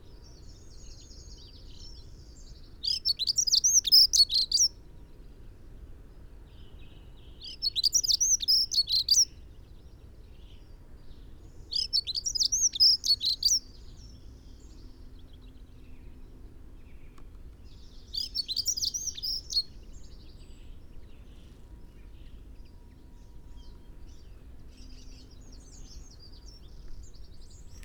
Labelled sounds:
Dunnock (Prunella modularis)
- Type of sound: song
- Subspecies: occidentalis
- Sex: male
- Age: adult
- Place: Ryedale District (near Helperthorpe), North Yorkshire, England, United Kingdom
- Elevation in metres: 90
- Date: 2021-02-24 07:38